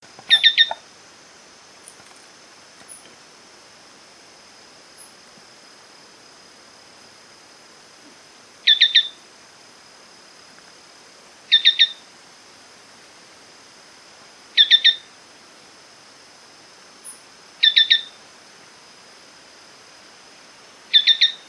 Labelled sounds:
Mouse-colored Tapaculo (Scytalopus speluncae)
- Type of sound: call
- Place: Sede Ornithos, Morretes, Paraná, Brazil
- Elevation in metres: 20
- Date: 2019-04-17 15:54